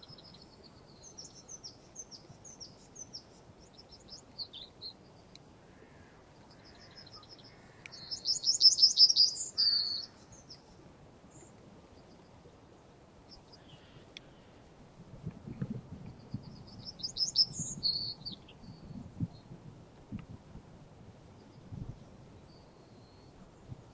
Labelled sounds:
Yellowhammer (Emberiza citrinella)
- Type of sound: song